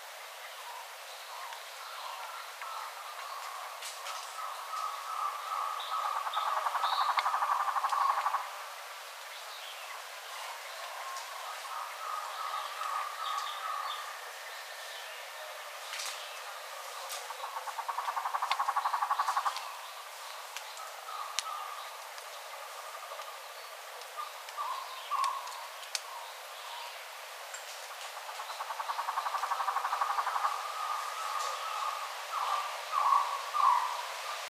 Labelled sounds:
Cuban Trogon (Priotelus temnurus)
- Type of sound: call